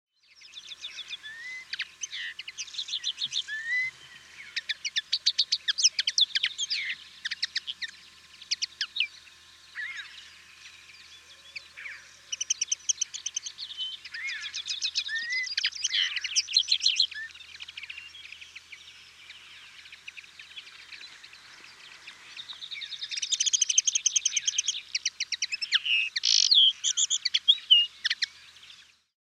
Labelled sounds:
Common Linnet (Linaria cannabina)
- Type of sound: song
- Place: Le Dévoluy, Hautes-Alpes, Provence-Alpes-Côte d'Azur, France
- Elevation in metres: 1000
- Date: 2011-05-17